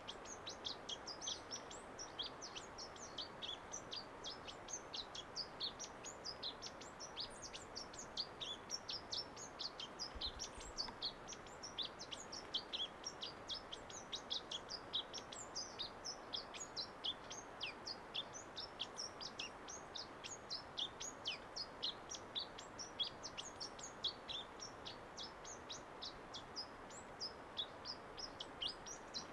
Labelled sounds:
Plushcap (Catamblyrhynchus diadema)